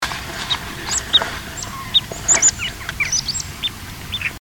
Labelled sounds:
Parrot Crossbill (Loxia pytyopsittacus)
- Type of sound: flight call
- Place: Horn, Nyköping Municipality, Södermanlands län, Sweden
- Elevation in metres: 10
- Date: 2021-09-26 10:29